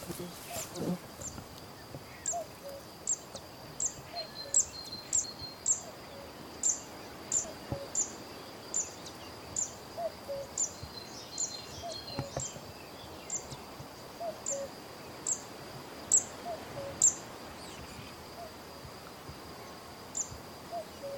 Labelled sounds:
Zitting Cisticola (Cisticola juncidis)
- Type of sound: song
- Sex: male
- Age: adult
- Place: Villars-les-Dombes, Ain, Auvergne-Rhône-Alpes, France
- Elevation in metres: 280
- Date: 2021-05-08 15:30